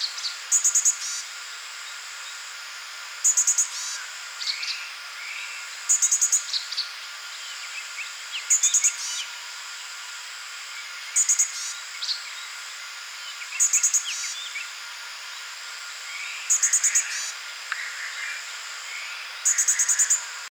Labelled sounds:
Chestnut-bellied Tit (Sittiparus castaneoventris)
- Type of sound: call